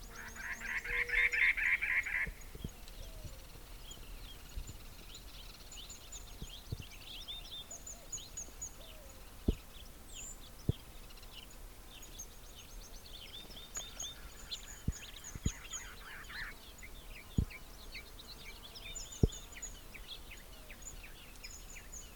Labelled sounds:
Cactus Wren (Campylorhynchus brunneicapillus)